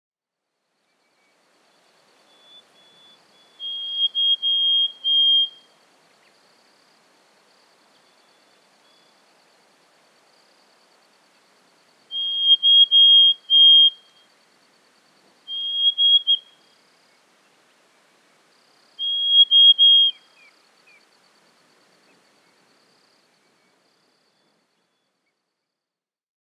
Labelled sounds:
Pied Honeyeater (Certhionyx variegatus)
- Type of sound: song
- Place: Stud Creek, Sturt National Park, New South Wales, Australia
- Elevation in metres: 120
- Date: 2020-08-28 16:30